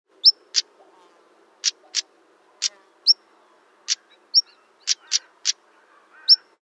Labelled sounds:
European Stonechat (Saxicola rubicola)
- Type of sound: alarm call
- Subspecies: rubicola
- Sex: male
- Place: Bács-Kiskun, Hungary
- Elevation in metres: 110
- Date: 2020-08-13 18:00